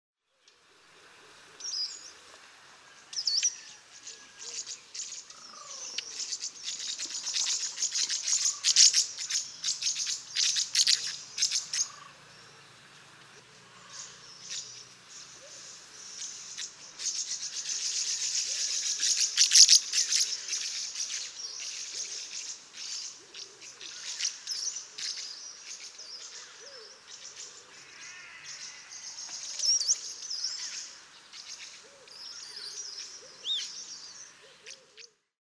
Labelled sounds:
Black-winged Lovebird (Agapornis taranta)
- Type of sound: call
- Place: Simbo resort, Lake Langano, Ethiopia
- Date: 2015-12-08 8:00